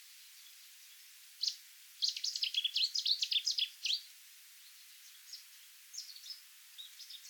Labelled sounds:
Cetti's Warbler (Cettia cetti)
- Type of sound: song, subsong
- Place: Etang du Bagnes, Languedoc-Rousillon, France
- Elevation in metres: 0
- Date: 2021-10-05 11:00